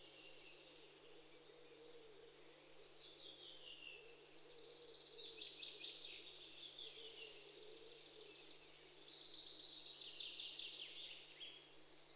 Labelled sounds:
Red-breasted Flycatcher (Ficedula parva)
- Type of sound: song